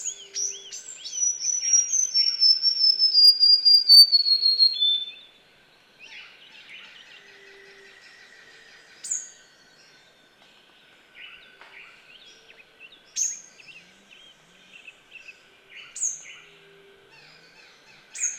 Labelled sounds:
White-rimmed Warbler (Myiothlypis leucoblephara)
- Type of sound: song